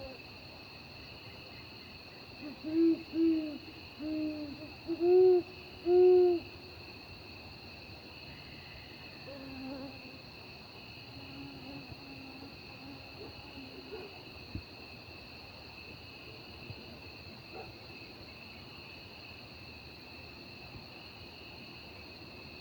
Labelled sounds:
Great Horned Owl (Bubo virginianus)
- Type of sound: song
- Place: Estancia San José, Luján, Provincia de Buenos Aires, Argentina
- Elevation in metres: 20
- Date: 2021-05-01 18:48